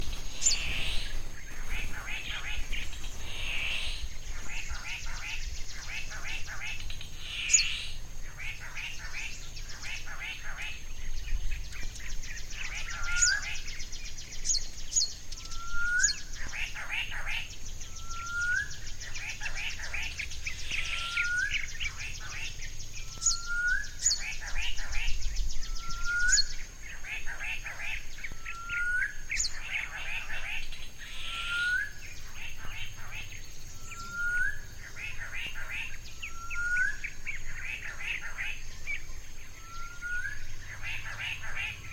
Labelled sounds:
Albertine Sooty Boubou (Laniarius holomelas)
- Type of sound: song
- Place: Kahuzi-Biega National Park, Mount Bugulumiza, Congo (Democratic Republic)
- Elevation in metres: 2400
- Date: 2012-04-20
- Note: Same individuals as XC105967, but different vocalizations in response to playback. Duet. Not seen. Identified by Alfred Twinomujuni